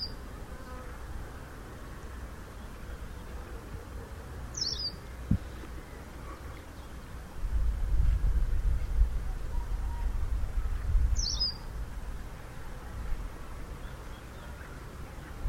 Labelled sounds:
Berthelot's Pipit (Anthus berthelotii)
- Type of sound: song